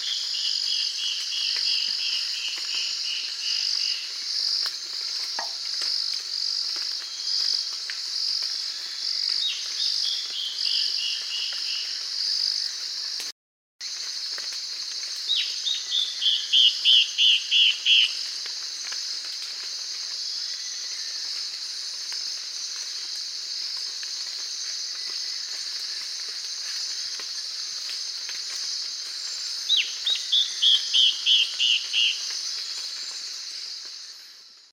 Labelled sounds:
Yellow-browed Antbird (Hypocnemis hypoxantha)
- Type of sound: song